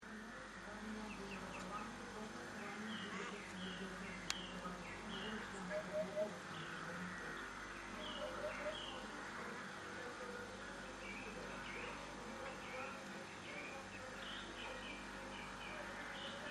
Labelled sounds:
Eurasian Hoopoe (Upupa epops)
- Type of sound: song
- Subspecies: epops
- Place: Toky, Pidvolochys'kyi district, Ternopil's'ka oblast, Ukraine
- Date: 2017-06-22 06:08